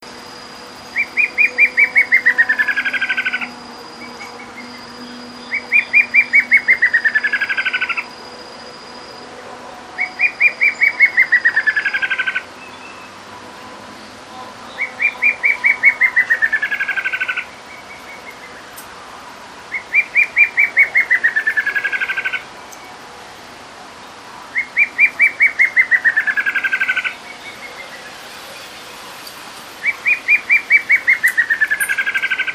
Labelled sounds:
Plain Antvireo (Dysithamnus mentalis)
- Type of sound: song
- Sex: female, male
- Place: Setor Samambaia, mata seca, perto da UFG-Agronomia, Goiânia-Goiás, Brazil
- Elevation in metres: 750
- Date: 2019-06-10 8:49